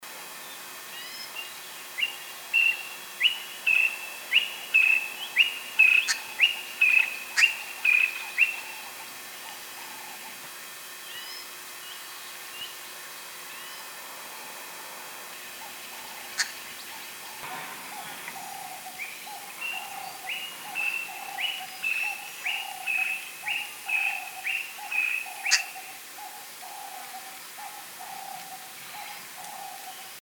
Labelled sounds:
Greater Honeyguide (Indicator indicator)
- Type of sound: song
- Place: Moi South Lake Rd, Lake Naivasha, Nakuru County, Kenya
- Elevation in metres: 1900
- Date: 2018-11-29 12:23